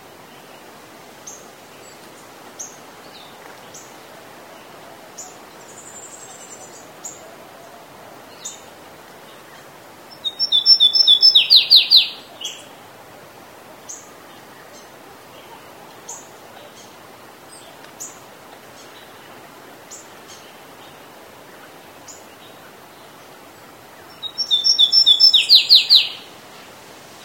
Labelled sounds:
Flavescent Warbler (Myiothlypis flaveola)